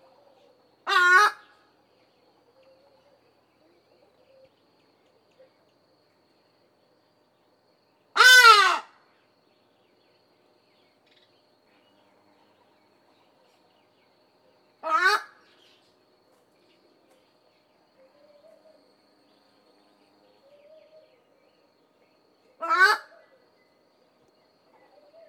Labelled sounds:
Hadada Ibis (Bostrychia hagedash)
- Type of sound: dawn song